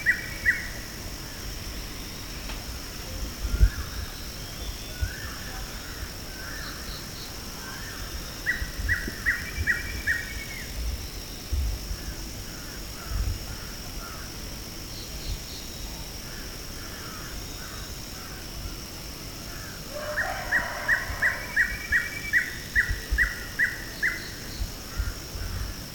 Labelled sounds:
Greater Racket-tailed Drongo (Dicrurus paradiseus)
- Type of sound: song